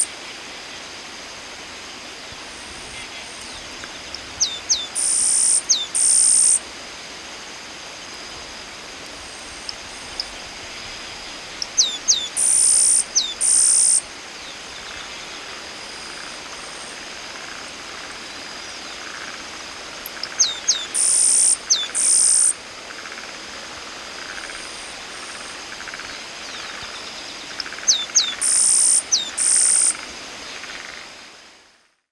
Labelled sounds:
Yellow-browed Sparrow (Ammodramus aurifrons)
- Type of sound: song